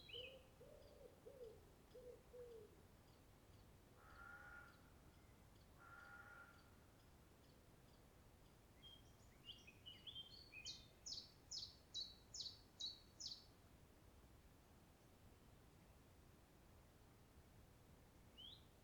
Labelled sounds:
Common Chiffchaff (Phylloscopus collybita)